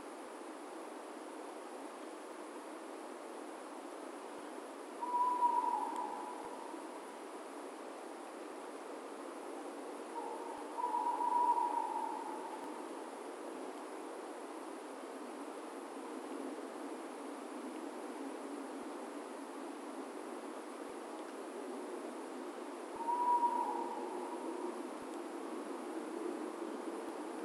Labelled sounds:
Tawny Owl (Strix aluco)